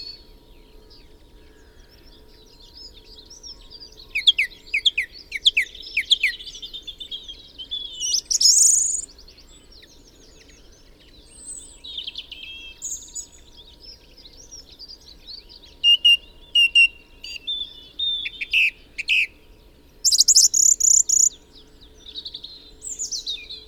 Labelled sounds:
Song Thrush (Turdus philomelos)
- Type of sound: song